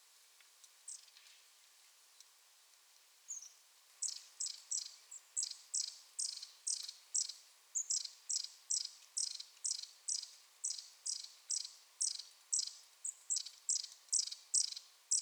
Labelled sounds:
Long-tailed Tit (Aegithalos caudatus)